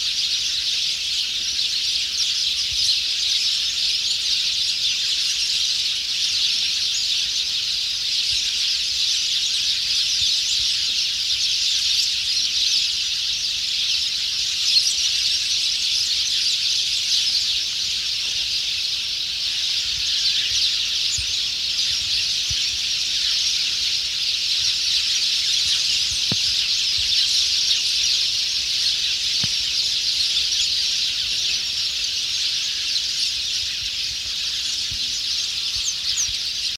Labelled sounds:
Spanish Sparrow (Passer hispaniolensis)
- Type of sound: dawn chorus